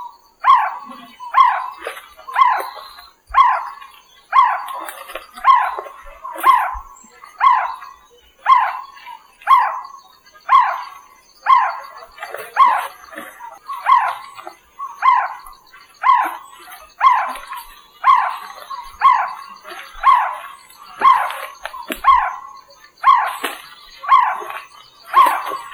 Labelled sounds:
Glittering Kingfisher (Caridonax fulgidus)